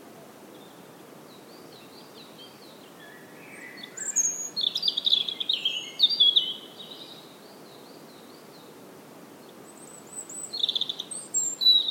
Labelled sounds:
European Robin (Erithacus rubecula)
- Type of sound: song